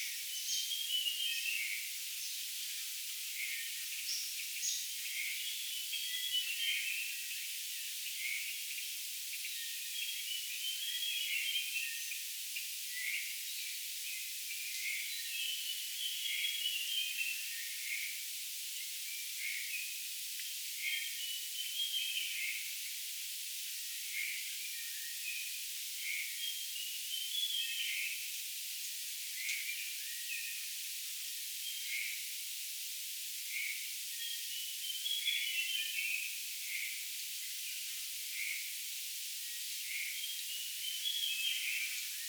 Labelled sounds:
Sharpe's Akalat (Sheppardia sharpei)
- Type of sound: song
- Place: Dibililo camp, Mafwemiro forest, Mpwapwa, Dodoma Region, Tanzania
- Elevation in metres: 1972
- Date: 2019-06-08 06:45